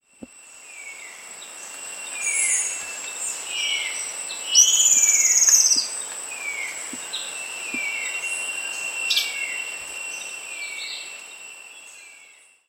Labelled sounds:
Brown-bellied Stipplethroat (Epinecrophylla gutturalis)
- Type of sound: song
- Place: Km 19, road D6, Roura, French Guiana
- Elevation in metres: 220
- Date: 2019-08-22 15:00